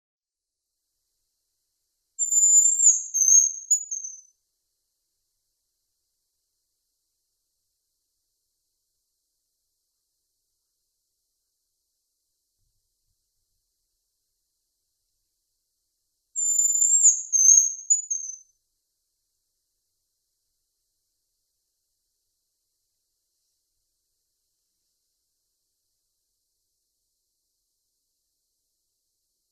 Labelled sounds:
Hazel Grouse (Tetrastes bonasia)
- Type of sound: song
- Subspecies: bonasia
- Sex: male
- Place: Gmina Dubeninki, gołdapski, warmińsko-mazurskie, Poland
- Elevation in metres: 170
- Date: 2018-01-26 13:00
- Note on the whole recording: Location not exact